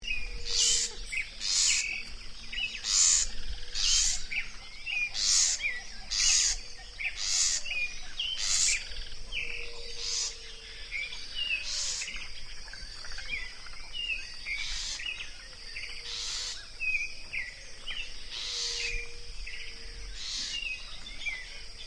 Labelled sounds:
House Wren (Troglodytes aedon)
- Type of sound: call
- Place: Brazil Reserva Ecológica de Guapi Açu (REGUA), RJ, Brazil
- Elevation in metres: 30
- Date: 2011-11-12 05:56